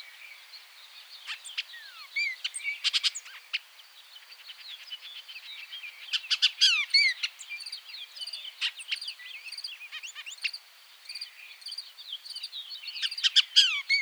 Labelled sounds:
Bullock's Oriole (Icterus bullockii)